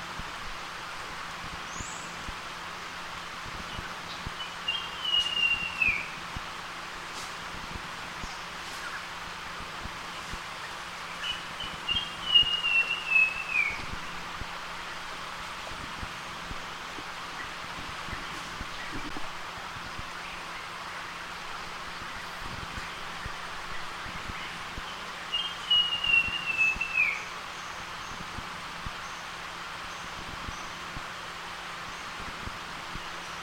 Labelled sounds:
Northern Fantail (Rhipidura rufiventris)